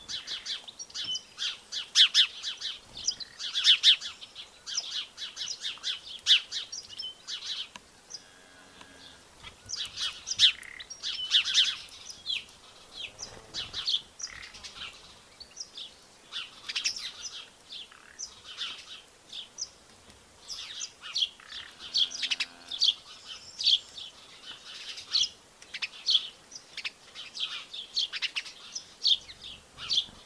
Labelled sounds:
House Sparrow (Passer domesticus)